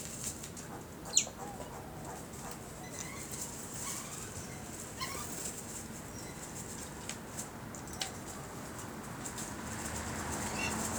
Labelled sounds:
Australian White Ibis (Threskiornis molucca)
- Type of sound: call